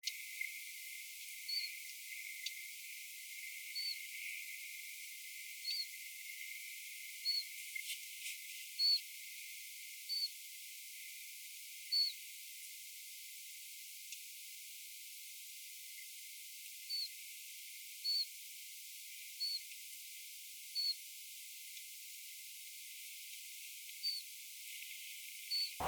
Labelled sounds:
Common Chiffchaff (Phylloscopus collybita)
- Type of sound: call
- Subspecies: tristis
- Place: Shieli District, Kyzylorda Province, Kazakhstan
- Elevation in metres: 140
- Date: 2014-05-01 17:30